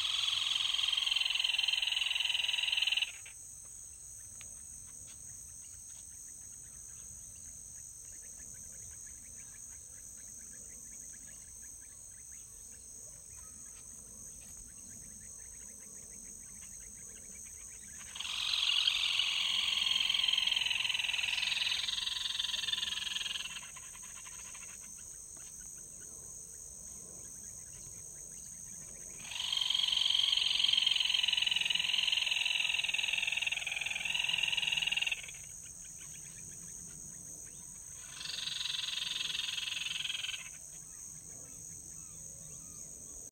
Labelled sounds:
Rufous-sided Crake (Laterallus melanophaius)